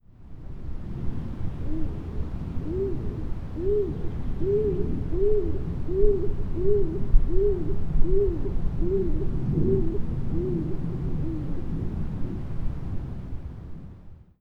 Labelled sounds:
Stock Dove (Columba oenas)
- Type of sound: song
- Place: Tychy, Mikołów County, śląskie, Poland
- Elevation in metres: 300
- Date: 2019-07-07 14:47
- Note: The same bird as XC485071. Beech forest, recorder left under the tree with the nest hole, low pass filter 1000 Hz 6 dB, windy, ZOOM H1